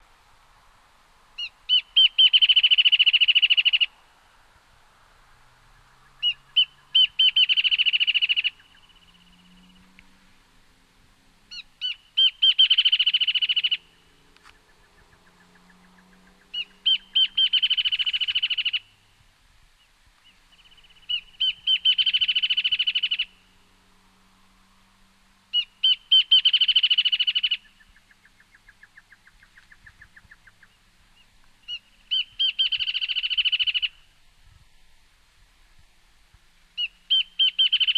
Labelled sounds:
Wrentit (Chamaea fasciata)
- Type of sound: song
- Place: Mount Laguna, CA, United States
- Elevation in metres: 1400
- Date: 2007-02-21 07:10
- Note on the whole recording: ID certainty 100%. (Archiv. tape 501 side A track 61 seq. A)